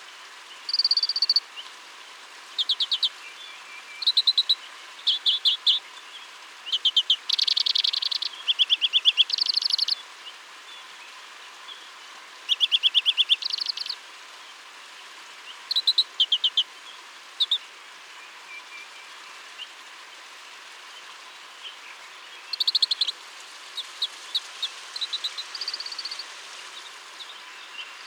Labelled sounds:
Grey-capped Greenfinch (Chloris sinica)
- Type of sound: song